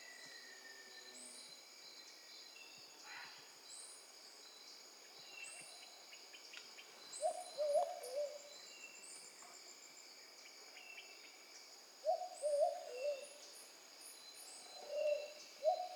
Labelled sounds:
Plumbeous Pigeon (Patagioenas plumbea)